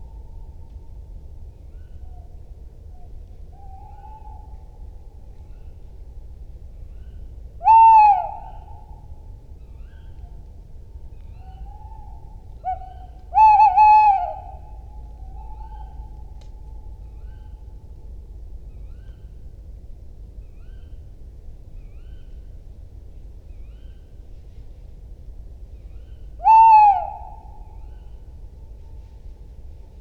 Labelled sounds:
Tawny Owl (Strix aluco)
- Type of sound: song